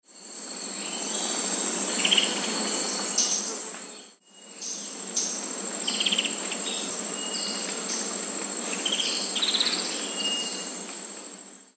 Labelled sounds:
Blue Cotinga (Cotinga nattererii)
- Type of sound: wing noise
- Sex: male
- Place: Esmeraldas: Playa de Oro, village and vicinity, Río Santiago, Ecuador
- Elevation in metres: 70
- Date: 1997-06-10